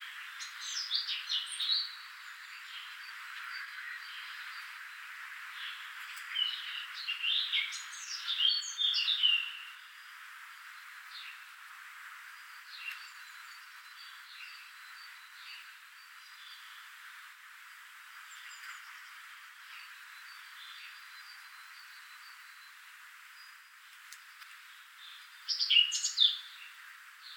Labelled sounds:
Eurasian Blackcap (Sylvia atricapilla)
- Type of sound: song
- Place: Augsburg, Vogelmauer 13, Germany
- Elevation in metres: 480
- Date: 2015-04-17